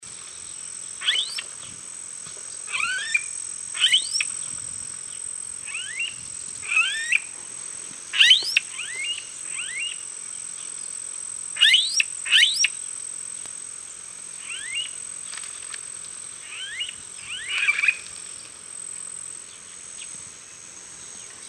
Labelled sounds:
Smooth-billed Ani (Crotophaga ani)
- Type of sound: call, calls
- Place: Pichincha: 4 km NE Pachijal, Ecuador
- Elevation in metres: 600
- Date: 1993-08-28 12:35